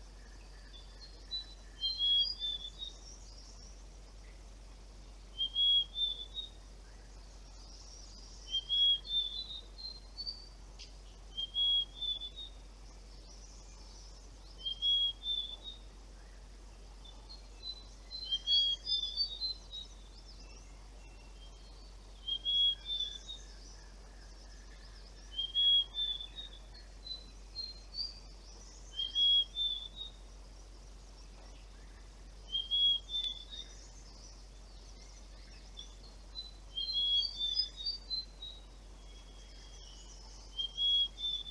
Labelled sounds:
Large Niltava (Niltava grandis)
- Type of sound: song